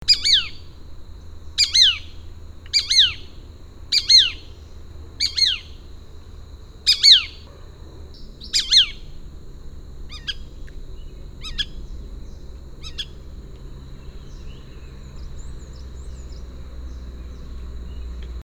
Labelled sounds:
Shikra (Accipiter badius)
- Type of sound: call
- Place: Tambdi Surla, Bhagwan Mahaveer Wildlife Sanctuary, Goa, India
- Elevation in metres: 190
- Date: 2010-12-06 10:30